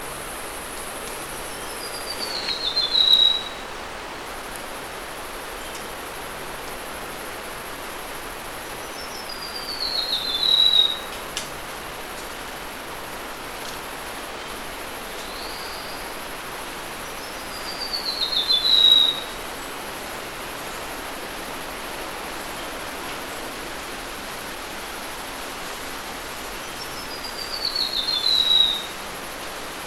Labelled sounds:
Russet-crowned Warbler (Myiothlypis coronata)
- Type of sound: song
- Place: Dinira National Park, Lara 2400 -, Venezuela
- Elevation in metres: 2600
- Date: 2000-07-23 09:00